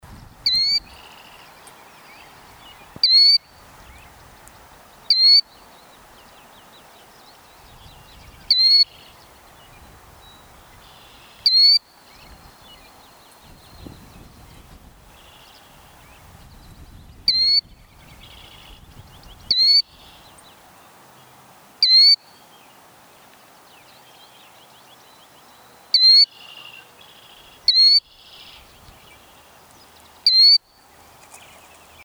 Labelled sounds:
Killdeer (Charadrius vociferus)
- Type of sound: alarm call
- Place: Gallagher Creek Park, Oakland County, Michigan, United States
- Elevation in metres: 280
- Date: 2016-04-27 11:30
- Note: Bird defending nest with eggs. Editing: High-pass filter, cutoff frequency 1kHz, some amplification. Equipment: Olympus WS-822 digital recorder with Audio-technica ATR 6550 shotgun